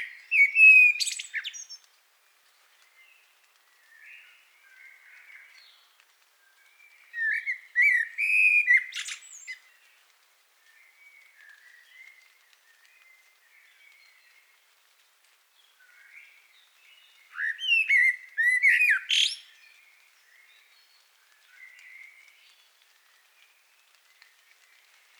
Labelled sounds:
Common Blackbird (Turdus merula)
- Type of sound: dawn song